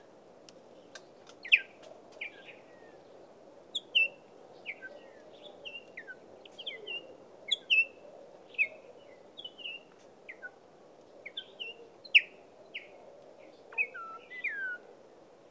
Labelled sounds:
Red-winged Starling (Onychognathus morio)
- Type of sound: call
- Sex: female, male
- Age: adult
- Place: 12 Willeton Road (near Makhanda), Western District, Eastern Cape, South Africa
- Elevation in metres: 600
- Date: 2021-08-29 08:00
- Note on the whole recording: A small flock of starlings were calling from a tree in a suburban garden in later winter. In this sound clip they all fly off towards the end of the clip